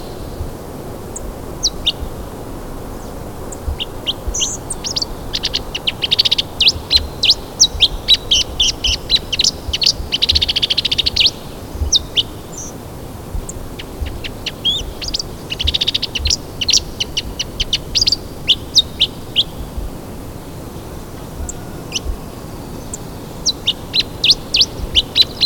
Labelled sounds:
Citron-headed Yellow Finch (Sicalis luteocephala)
- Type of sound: song